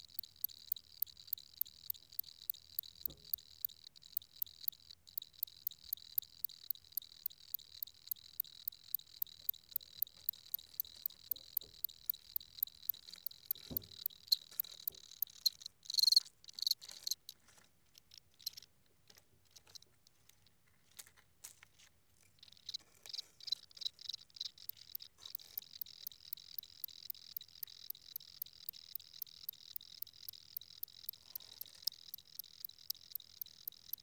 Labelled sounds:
Field Cricket (Gryllus campestris)
- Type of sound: courtship song